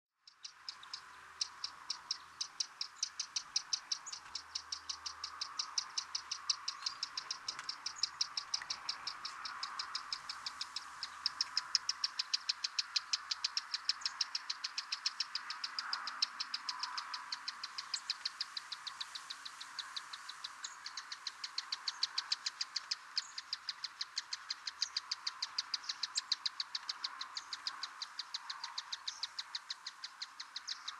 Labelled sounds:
Puna Canastero (Asthenes sclateri)
- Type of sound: call
- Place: El Condor, Pampa de Achala, Córdoba, Argentina
- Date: 2013-10-26 08:00